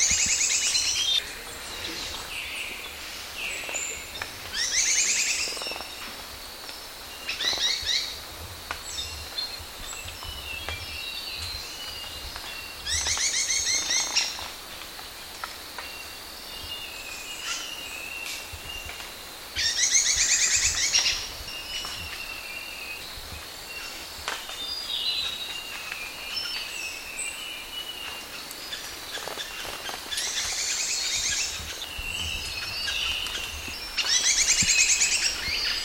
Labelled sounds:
Dark-eared Myza (Myza celebensis)
- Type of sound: call